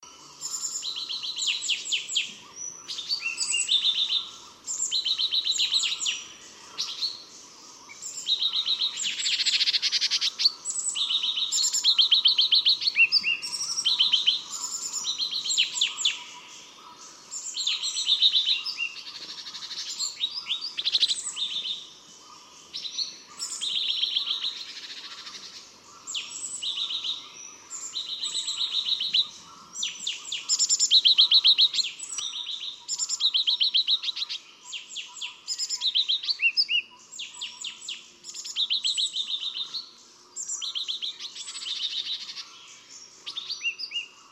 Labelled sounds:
Yellow-cheeked Tit (Machlolophus spilonotus)
- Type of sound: song
- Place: Doi Inthanon National Park, Chiang Mai, Thailand
- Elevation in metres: 1600
- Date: 2015-02-21 10:30